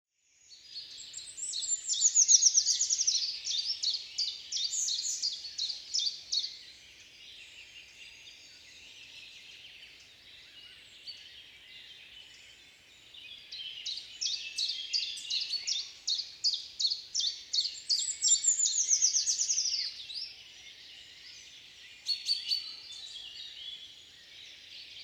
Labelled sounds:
Eurasian Treecreeper (Certhia familiaris)
- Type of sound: song
- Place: Kvasovo, Berehivs'kyi district, Zakarpattia Oblast, Ukraine
- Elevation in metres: 120
- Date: 2023-04-29 07:50